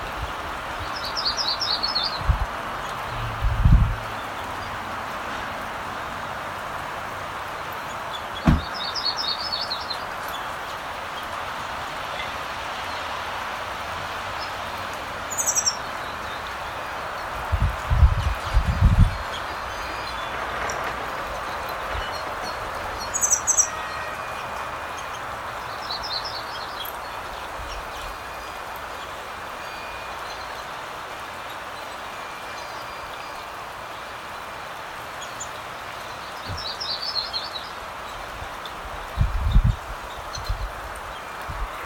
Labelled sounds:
Black-throated Grey Warbler (Setophaga nigrescens)
- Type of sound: song
- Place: Heber-Overgaard, Navajo County, Arizona, United States
- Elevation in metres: 2000
- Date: 2018-06-07 08:00